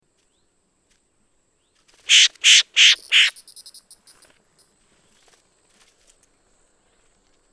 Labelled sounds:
Florida Scrub Jay (Aphelocoma coerulescens)
- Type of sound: call
- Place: Lake Wales Ridge State Forest, Polk Co., Florida, United States
- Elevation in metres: 30
- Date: 2012-05-21 13:00
- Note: natural vocalization; calls from an adult bird in a short flight from the top of a medium-height pine tree to low dense oak scrub, in sandy stunted pine-oak forest